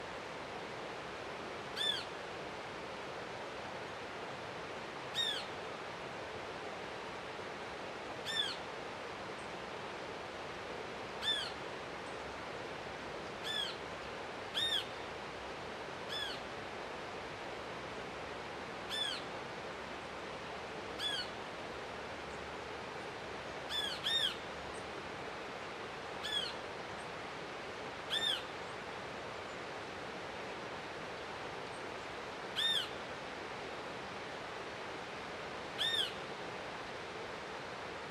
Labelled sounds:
Ocellated Tapaculo (Acropternis orthonyx)
- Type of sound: alarm call
- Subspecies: infuscatus
- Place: Quebrada Rumipamba Quito, Pichincha, Ecuador
- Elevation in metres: 3200
- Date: 2018-03-21 09:00